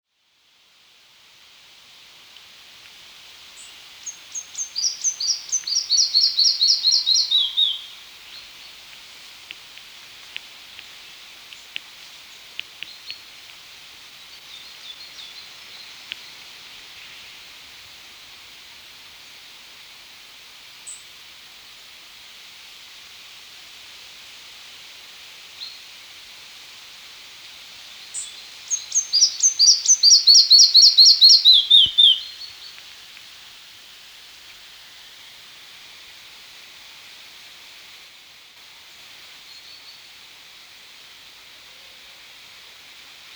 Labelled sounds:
Red-breasted Flycatcher (Ficedula parva)
- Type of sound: call, song
- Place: Moesgaard Park, Højbjerg, Aarhus Municipality, Central Denmark Region, Denmark
- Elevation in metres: 50
- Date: 1986-06-04 11:00